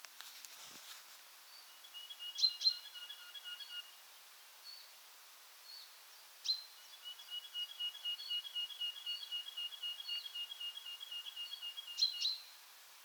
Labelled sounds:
Krüper's Nuthatch (Sitta krueperi)
- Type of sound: song
- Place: Cumalıkızık, Yıldırım, Bursa, Turkey
- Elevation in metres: 440
- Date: 2016-02-28 12:00
- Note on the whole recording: Recorded using Nokia Lumia 635 with Audio Recorder HiFi app; edited using Audacity: high-pass filter and volume amplification. Counter-singing in response to earlier playback